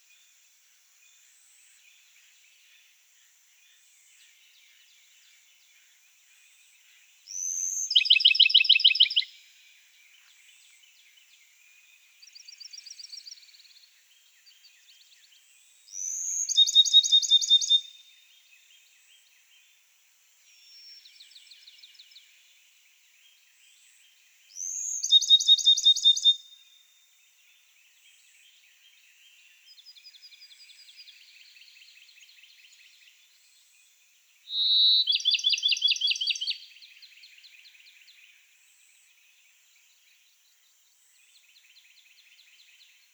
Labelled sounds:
Bachman's Sparrow (Peucaea aestivalis)
- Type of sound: song